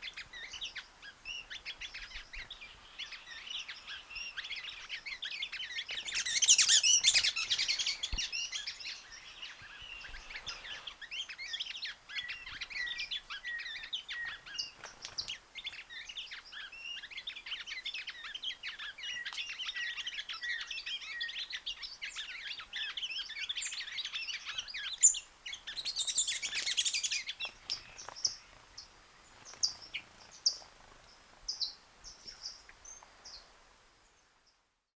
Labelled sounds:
Amethyst Sunbird (Chalcomitra amethystina)
- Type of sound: song